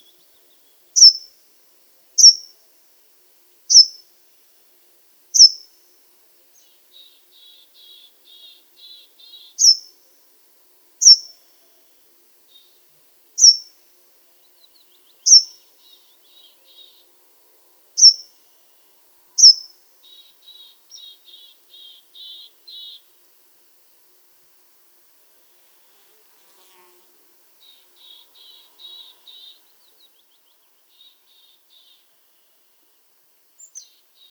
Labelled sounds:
Brambling (Fringilla montifringilla)
- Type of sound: call